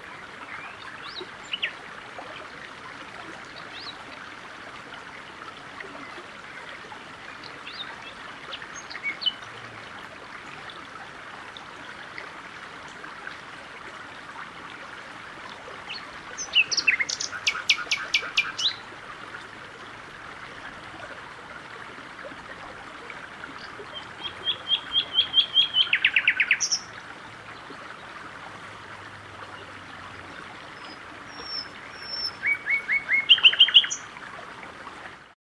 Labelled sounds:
Common Nightingale (Luscinia megarhynchos)
- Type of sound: song